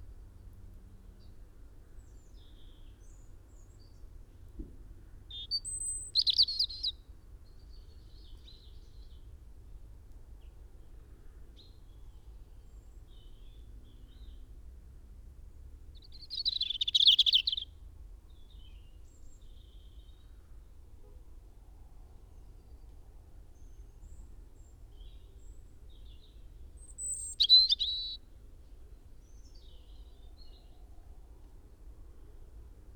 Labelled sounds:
European Robin (Erithacus rubecula)
- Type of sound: song